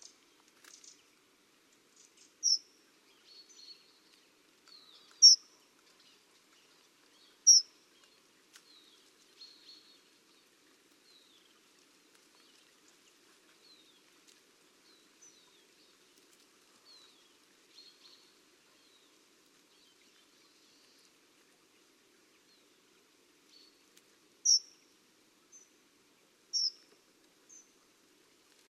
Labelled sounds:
Dunnock (Prunella modularis)
- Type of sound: call